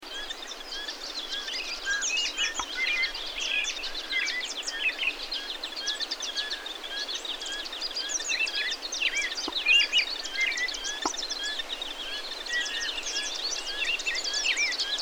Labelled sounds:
Killdeer (Charadrius vociferus)
- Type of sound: call
- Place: 3 km south of Fishing Lake, SK, Canada
- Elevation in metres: 3
- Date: 2013-06-16 18:20
- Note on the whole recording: perched on ground, in flight at end Recorded on a Marantz PMD661 recorder using a Sennheiser ME66 microphone